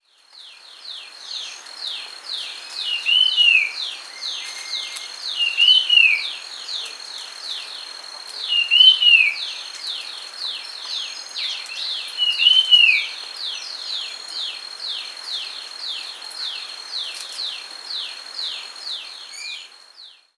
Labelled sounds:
Puff-throated Babbler (Pellorneum ruficeps)
- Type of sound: song
- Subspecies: chthonium
- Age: adult
- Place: Ban Kaeng, Si Satchanalai District, Sukhothai, Thailand
- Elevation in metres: 180
- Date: 2021-12-29 08:00